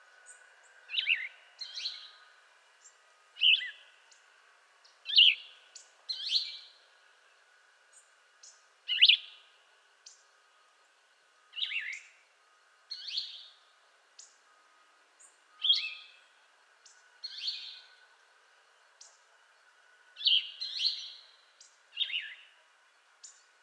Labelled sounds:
Plumbeous Vireo (Vireo plumbeus)
- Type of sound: song